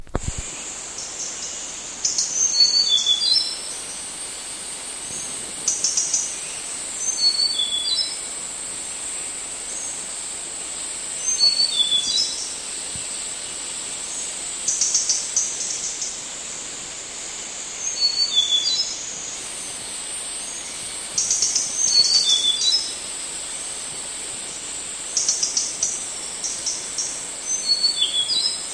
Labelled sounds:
Hainan Blue Flycatcher (Cyornis hainanus)
- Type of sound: call, song
- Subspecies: hainanus
- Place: Cuc Phuong NP, Vietnam
- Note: Previously published on AVoCet as AV5037. Certainty: 100%. ID determined by: seen. GPS: xeno-canto. Recorded 26-31 May 1994